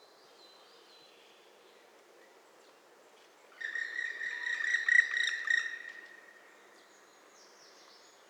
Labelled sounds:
Black Woodpecker (Dryocopus martius)
- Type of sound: flight call
- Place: Grande-Rivière Château, Jura, Bourgogne-Franche-Comté, France
- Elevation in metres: 1100
- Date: 2021-03-31 07:30